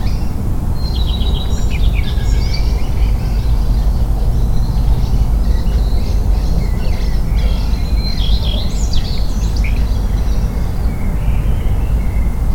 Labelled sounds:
Fieldfare (Turdus pilaris)
- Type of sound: song